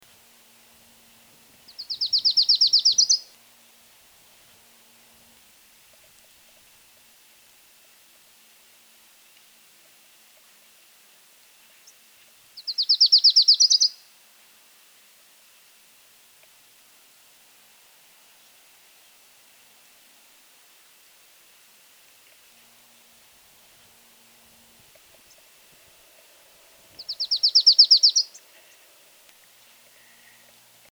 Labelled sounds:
Lucy's Warbler (Leiothlypis luciae)
- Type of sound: song
- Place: Zzyzx--Desert Studies Center, Baker, San Bernardino County, California, United States
- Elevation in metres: 280
- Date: 2015-05-12 08:02